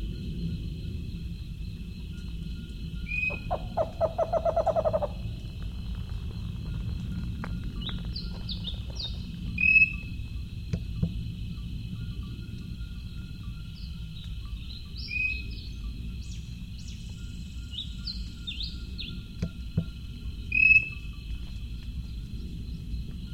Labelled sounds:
Balsas Screech Owl (Megascops seductus)
- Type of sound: song